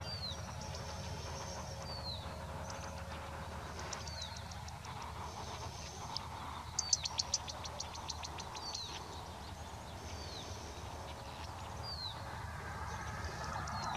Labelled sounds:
California Quail (Callipepla californica)
- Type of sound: song
- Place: Las Lajas, Picunches, Neuquén, Argentina
- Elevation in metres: 700
- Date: 2018-03-06 13:00
- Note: Estancia La Porteña cerca de camino